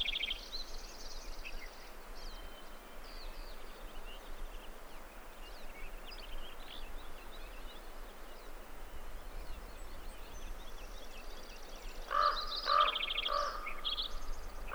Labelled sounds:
White-crowned Sparrow (Zonotrichia leucophrys)
- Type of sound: song